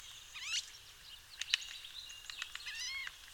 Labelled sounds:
Green-tailed Towhee (Pipilo chlorurus)
- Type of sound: call
- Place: Ahome, Sinaloa, Mexico
- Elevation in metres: 50
- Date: 2020-03-14 08:00
- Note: wildtronics mono amplified , DR05 tascam audacity normalized -10 db. aufilter